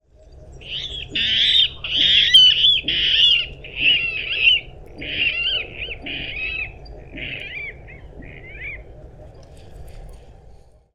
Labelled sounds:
Water Rail (Rallus aquaticus)
- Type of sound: call
- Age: adult
- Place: Arrondissement de Gap (near Pelleautier), Hautes-Alpes, Provence-Alpes-Côte d'Azur, France
- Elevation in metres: 950
- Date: 2024-04-12 09:30